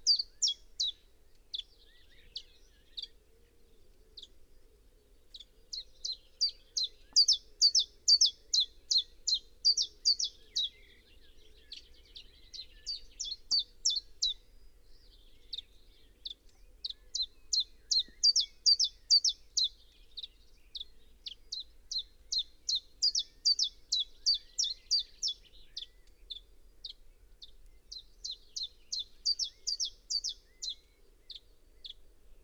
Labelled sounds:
Common Chiffchaff (Phylloscopus collybita)
- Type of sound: song